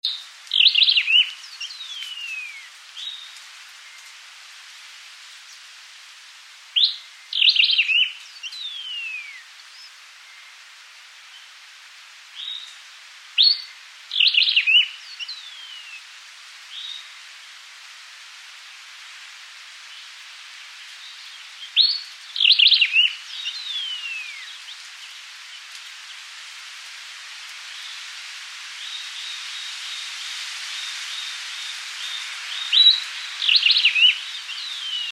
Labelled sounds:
Sombre Greenbul (Andropadus importunus)
- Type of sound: song
- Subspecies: importunus
- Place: Victoria Bay, South Africa
- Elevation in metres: 30
- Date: 2010-08-23 10:12